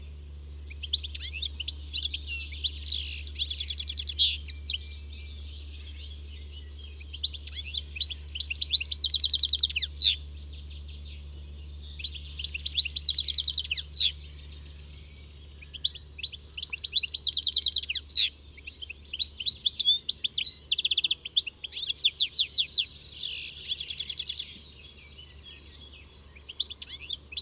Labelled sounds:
European Goldfinch (Carduelis carduelis)
- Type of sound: song
- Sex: male
- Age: adult
- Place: Arrondissement de Toul (near Jaulny), Meurthe-et-Moselle, Grand Est, France
- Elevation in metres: 220
- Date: 2023-06-03 09:30